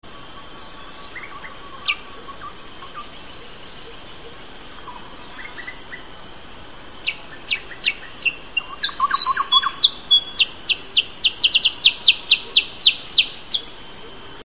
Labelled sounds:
Black-headed Bulbul (Brachypodius melanocephalos)
- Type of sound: call, song
- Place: Pinang Jatus, Gunung Lumut Protection Forest, East Kalimantan, Borneo, Indonesia
- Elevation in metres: 75
- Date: 2005-02-08 07:15
- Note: Morning. Along road to Belimbing